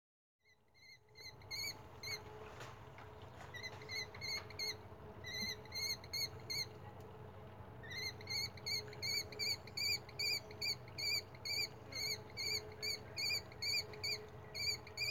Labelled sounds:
American Kestrel (Falco sparverius)
- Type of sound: begging call, call
- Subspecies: cinnamominus
- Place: Centro de Rehabilitación de Aves Rapaces, Talagante, Región Metropolitana, Chile
- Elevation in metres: 340
- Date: 2018-04-13 14:00